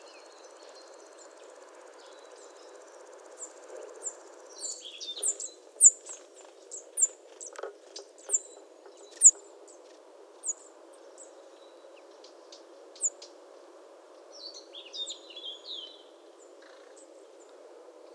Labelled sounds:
Cirl Bunting (Emberiza cirlus)
- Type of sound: flight call
- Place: Caderousse, Vaucluse, Provence-Alpes-Côte d'Azur, France
- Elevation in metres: 30
- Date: 2020-04-06 11:00